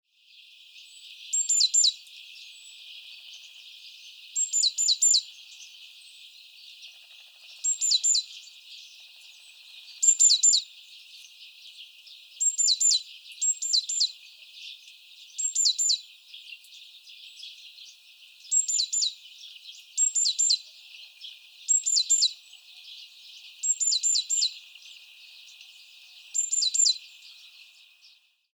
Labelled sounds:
Great Tit (Parus major)
- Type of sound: call
- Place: Mława (near Mlawa), Mława County, Masovian Voivodeship, Poland
- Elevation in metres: 140
- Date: 2014-02-07 12:30
- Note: Preying bird. Habitat: young mixed forest